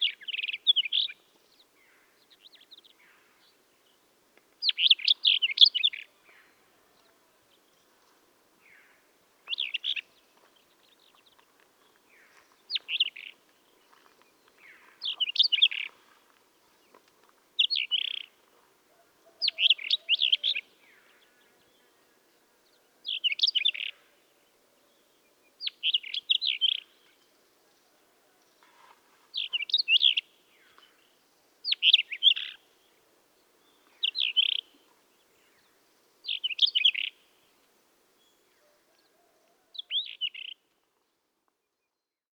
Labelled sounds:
Red-tailed Wheatear (Oenanthe chrysopygia)
- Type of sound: song